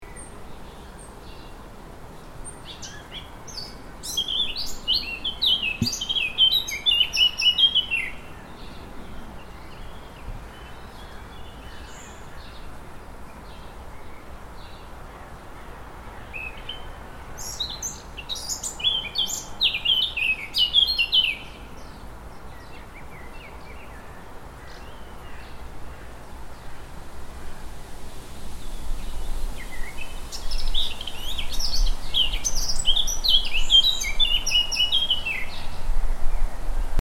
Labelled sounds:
Eurasian Blackcap (Sylvia atricapilla)
- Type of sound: song
- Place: Bovenden Grundschule (near Bovenden), Niedersachsen, Germany
- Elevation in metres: 170
- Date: 2018-05-17 09:00
- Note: same male as XC415748 but two minutes later